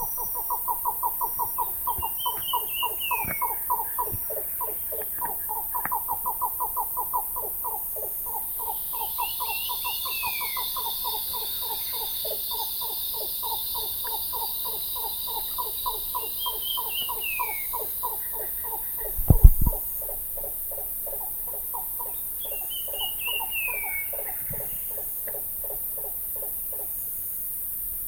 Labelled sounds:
Great Blue Turaco (Corythaeola cristata)
- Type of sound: song
- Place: Western Area Forest Reserve, Sierra Leone
- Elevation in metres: 100
- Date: 2022-12-02 09:30